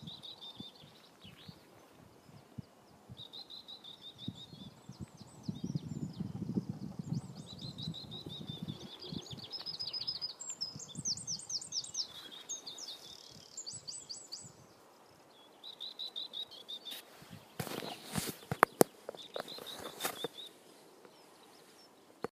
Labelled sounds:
Common Whitethroat (Curruca communis)
- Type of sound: song